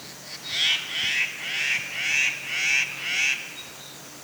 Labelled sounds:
Bornean Treepie (Dendrocitta cinerascens)
- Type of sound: call
- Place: Ranau District (near Kundasang), Bahagian Pantai Barat, Sabah, Malaysia
- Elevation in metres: 1600
- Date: 1982-11-06 07:30